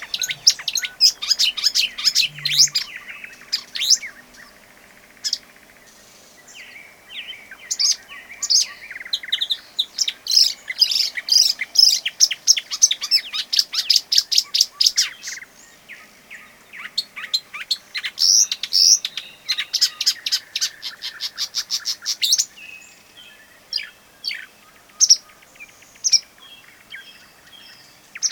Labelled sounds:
Marsh Warbler (Acrocephalus palustris)
- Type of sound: song